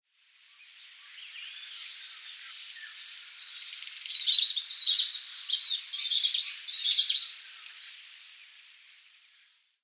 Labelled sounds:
Social Flycatcher (Myiozetetes similis)
- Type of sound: song
- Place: Yacutinga Lodge, Andresito, Misiones, Argentina
- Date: 2003-03-19